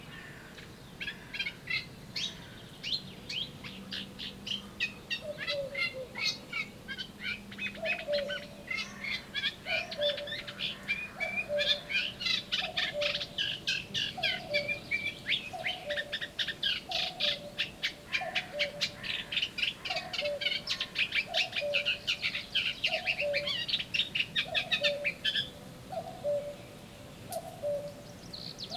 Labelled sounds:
Eurasian Reed Warbler (Acrocephalus scirpaceus)
- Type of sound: song
- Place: Berlin, Berlin, Germany
- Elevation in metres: 30
- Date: 2020-06-09 09:00